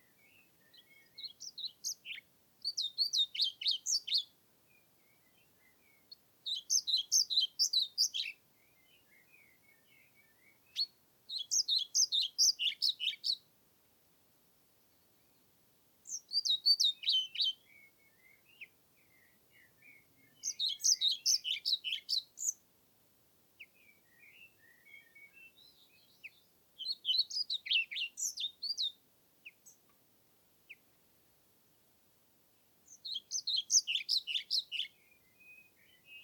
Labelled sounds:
European Pied Flycatcher (Ficedula hypoleuca)
- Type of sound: song